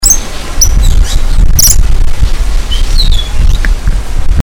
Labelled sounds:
Cattle Tyrant (Machetornis rixosa)
- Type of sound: song
- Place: Cabo de la Vela (Guajira), Colombia
- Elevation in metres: 50
- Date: 2005-07-26 08:00